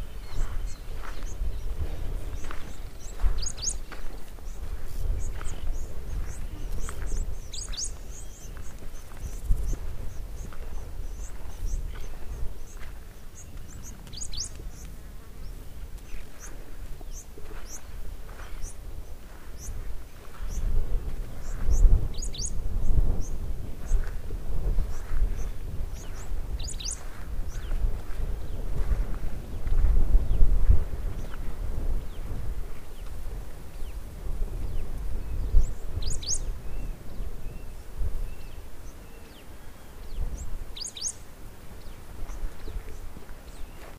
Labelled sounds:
Pampa Finch (Embernagra platensis)
- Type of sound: song